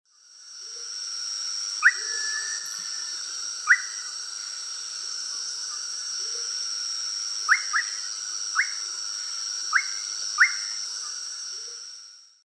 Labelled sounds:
Russet-backed Oropendola (Psarocolius angustifrons)
- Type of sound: call, calls
- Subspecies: angustifrons
- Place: Sucumbíos: 'Sacha Lodge', n bank Río Napo, Ecuador
- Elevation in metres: 220